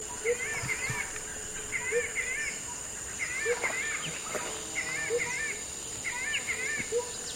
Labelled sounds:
Yellow-browed Camaroptera (Camaroptera superciliaris)
- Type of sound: song
- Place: Odumase Abrafo, Twifo, Central, Ghana
- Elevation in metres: 180
- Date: 2015-12-02 09:00